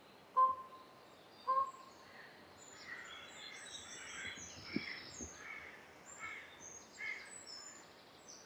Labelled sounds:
Northern Raven (Corvus corax)
- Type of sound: call
- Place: Frankfurt am Main, Germany
- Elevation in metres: 140
- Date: 2023-06-19 13:00